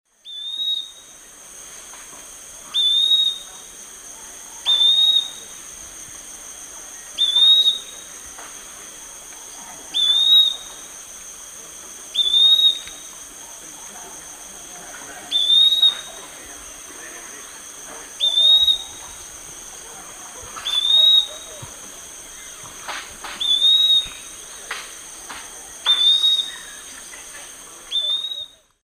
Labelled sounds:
Eastern Wood Pewee (Contopus virens)
- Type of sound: call
- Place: Loreto: between Iquitos and mouth of Río Napo, Peru
- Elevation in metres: 100